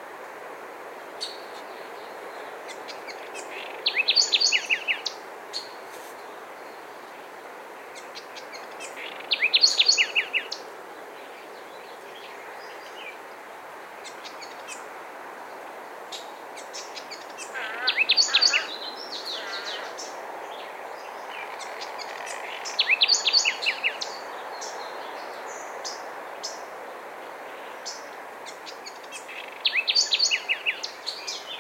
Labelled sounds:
House Wren (Troglodytes aedon)